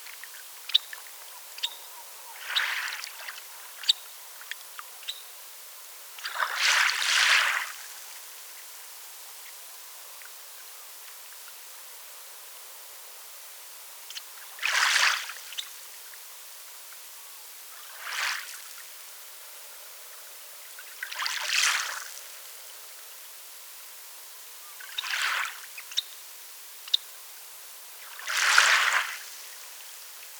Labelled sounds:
Purple Sandpiper (Calidris maritima)
- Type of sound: call